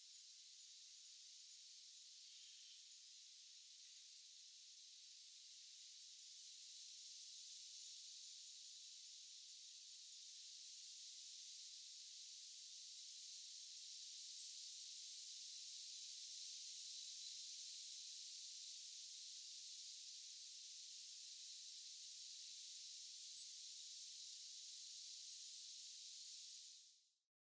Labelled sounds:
Siberian Thrush (Geokichla sibirica)
- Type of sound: call